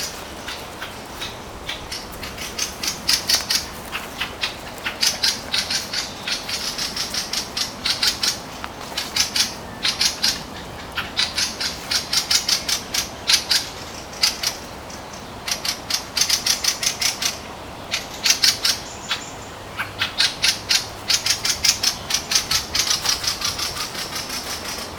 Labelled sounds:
Fieldfare (Turdus pilaris)
- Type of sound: alarm call